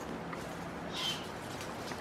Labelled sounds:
Great Horned Owl (Bubo virginianus)
- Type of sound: alarm call, call, hatchling or nestling
- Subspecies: nigrescens
- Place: Cañon del Río Chiche, El Chaquiñan, Quito, Ecuador
- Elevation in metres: 2300
- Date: 2015-12-27 15:50